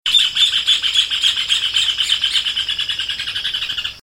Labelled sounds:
Rufous Hornero (Furnarius rufus)
- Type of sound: song
- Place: Viçosa, Minas Gerais, Brazil
- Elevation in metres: 800
- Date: 2011-05-11 07:00